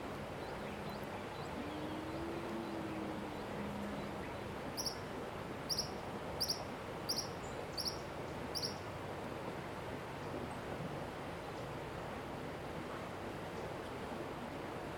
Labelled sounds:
Common Tody-Flycatcher (Todirostrum cinereum)
- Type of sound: song
- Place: San Antonio de Oriente, Departamento de Francisco Morazán, Honduras
- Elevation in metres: 750
- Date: 2016-12-29 07:30
- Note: Recording unmodified. Habitat was a lone tree along a river and cultivated fields